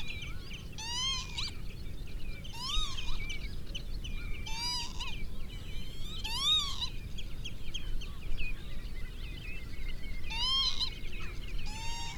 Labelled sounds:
Northern Lapwing (Vanellus vanellus)